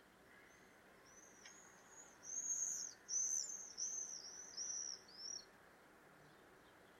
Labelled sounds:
Common Swift (Apus apus)
- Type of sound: flight call
- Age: adult
- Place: Berlin-Kreuzberg, Germany
- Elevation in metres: 40
- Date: 2022-06-01 08:00
- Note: Just a Common swift passing by. Fair weather with light wind, temperature @ about 12°C. Recorded with a hidden recorder (Olympus WS 853), NR applied